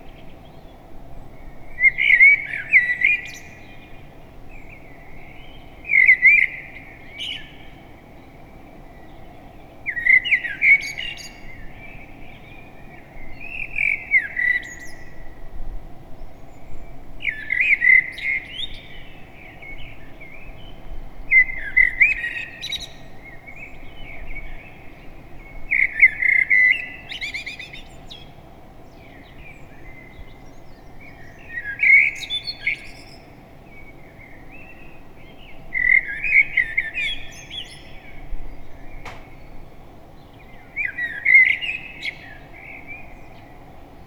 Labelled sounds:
Common Blackbird (Turdus merula)
- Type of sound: song
- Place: Berlin, Berlin, Germany
- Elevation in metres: 40
- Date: 2017-03-16 05:20